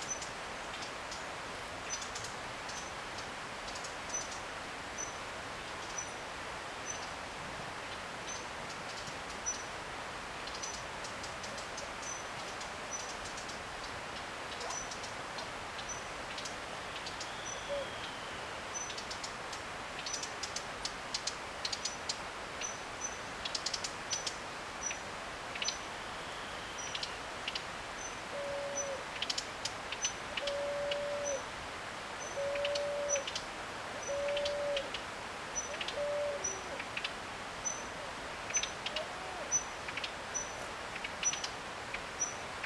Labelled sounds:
Grey-breasted Wood Wren (Henicorhina leucophrys)
- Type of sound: call